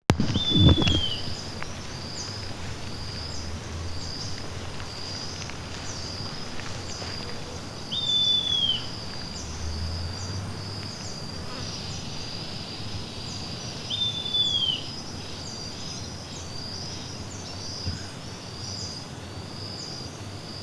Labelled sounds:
Venezuelan Tyrannulet (Zimmerius petersi)
- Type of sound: call
- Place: Fila De Mariches (near Parroquia La Dolorita), Sucre, Distrito Capital, Venezuela
- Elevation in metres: 1200
- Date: 2023-08-28 09:30